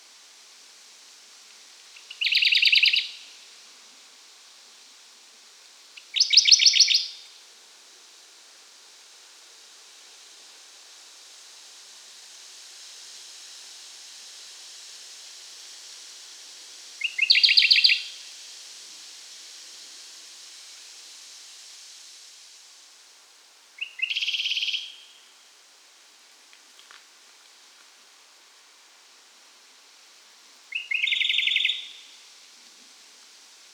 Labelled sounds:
Radde's Warbler (Phylloscopus schwarzi)
- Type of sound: song
- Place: Irkutsky District, Irkutsk Oblast, Russian Federation
- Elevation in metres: 550
- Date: 2019-06-28 12:00